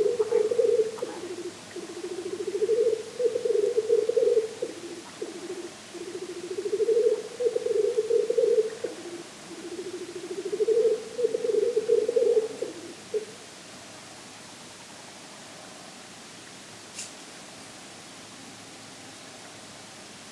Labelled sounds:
Black Grouse (Lyrurus tetrix)
- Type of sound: song